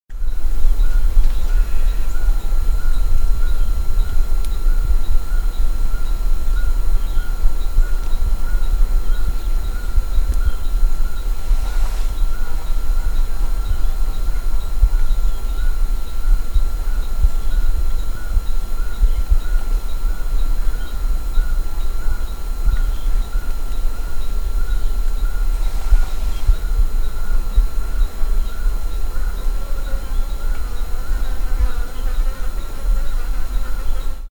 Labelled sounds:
Yungas Pygmy Owl (Glaucidium bolivianum)
- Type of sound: song?
- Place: Abra Patricia, Amazonas, Peru
- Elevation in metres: 2300
- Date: 2010-12-03 9:25
- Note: Very quiet and distant. Originally ID'd as White-fronted Nunbird, which was seen after playback at the time. However, the bird in this recording was not seen. ID corrected by Dan Lane